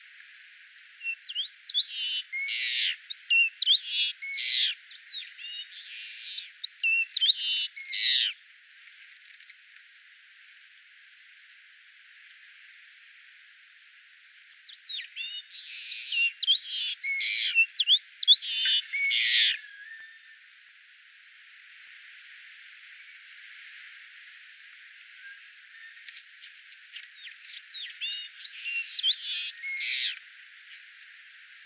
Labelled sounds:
Long-tailed Meadowlark (Leistes loyca)
- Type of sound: song
- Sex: male
- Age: adult
- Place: Los Gigantes, Cruz del Eje, Córdoba, Argentina
- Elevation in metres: 1700
- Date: 2023-07-27 15:30